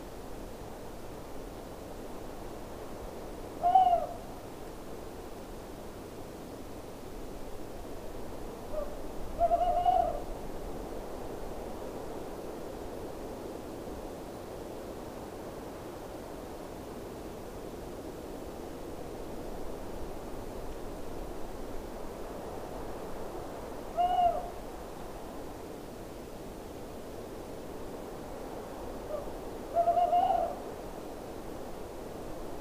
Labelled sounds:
Tawny Owl (Strix aluco)
- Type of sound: song